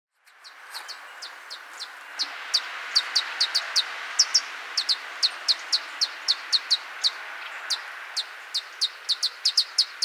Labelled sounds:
Rufous-capped Brushfinch (Atlapetes pileatus)
- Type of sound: call
- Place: San Jose del Pacifico, Oaxaca, Mexico
- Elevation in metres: 2600
- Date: 2018-12-16 07:30
- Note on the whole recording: Response to playback (of Charlie Vogt cut) from a single bird about 1m up in low scrub at edge of lodge grounds. Simultaneously recorded by Tom Johnson